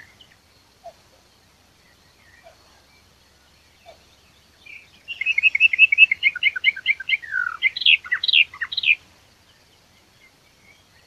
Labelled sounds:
Eastern Orphean Warbler (Curruca crassirostris)
- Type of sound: song